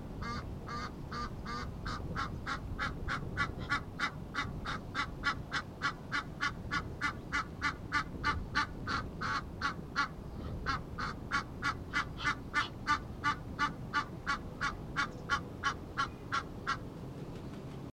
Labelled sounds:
Egyptian Goose (Alopochen aegyptiaca)
- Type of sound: song